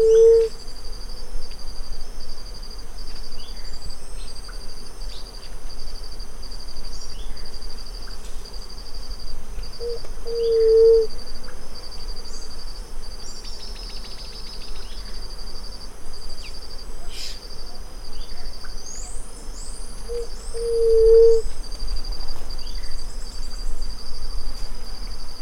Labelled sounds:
White-tipped Dove (Leptotila verreauxi)
- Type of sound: song